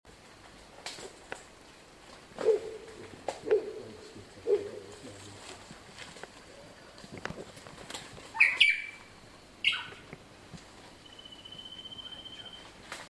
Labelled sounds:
Fiji Wattled Honeyeater (Foulehaio taviunensis)
- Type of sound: call, frog or cricket rattle
- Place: Des Vouex Peak Road, Fiji
- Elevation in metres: 750
- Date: 2013-09-17 10:00